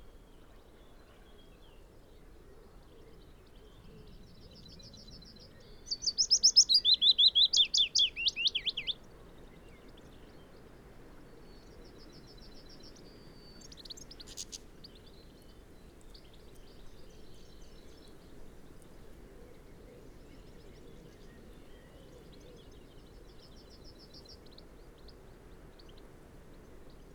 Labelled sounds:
Willow Warbler (Phylloscopus trochilus)
- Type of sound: song